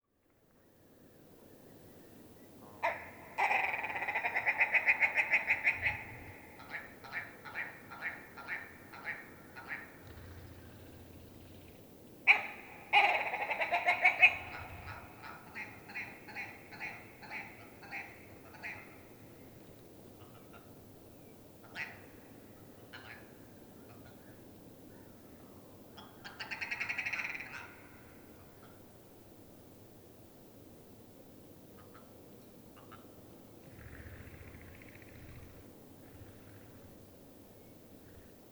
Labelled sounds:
Willow Ptarmigan (Lagopus lagopus)
- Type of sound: song
- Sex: male
- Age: adult
- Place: Jättungsmyran, Skellefteå Municipality, Västerbotten County, Sweden
- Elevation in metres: 260
- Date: 2019-05-16 22:00